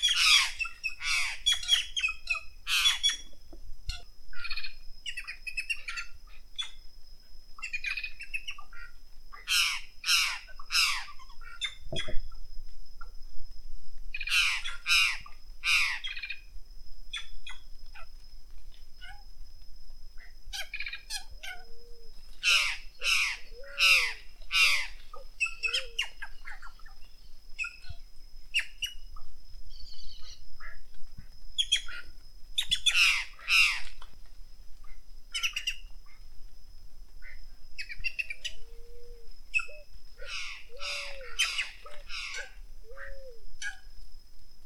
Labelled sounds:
Curl-crested Jay (Cyanocorax cristatellus)